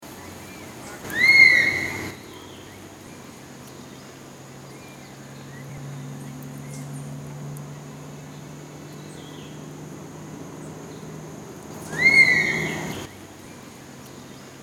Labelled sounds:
Black Hawk-Eagle (Spizaetus tyrannus)
- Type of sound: song
- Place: El Playón, Santander, Colombia
- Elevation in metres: 550
- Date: 2021-10-20 10:30